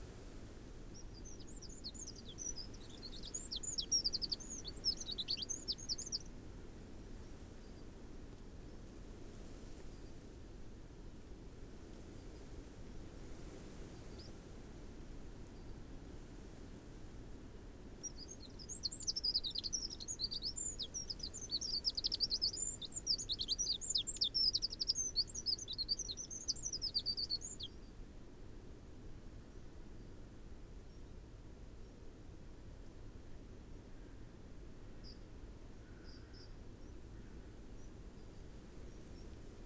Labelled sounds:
Eurasian Wren (Troglodytes troglodytes)
- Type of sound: song, subsong
- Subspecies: troglodytes
- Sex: male
- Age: adult
- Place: Ryedale District (near Helperthorpe), North Yorkshire, England, United Kingdom
- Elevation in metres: 80
- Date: 2020-09-04 07:06